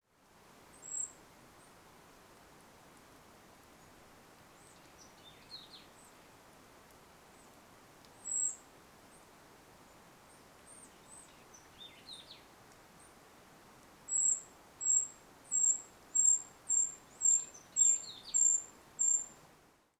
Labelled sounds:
Eurasian Treecreeper (Certhia familiaris)
- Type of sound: call
- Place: Escouloubre, Aude, Occitanie, France
- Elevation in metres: 1700
- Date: 2021-01-01 13:20
- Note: r-05 + em272 clippy stereo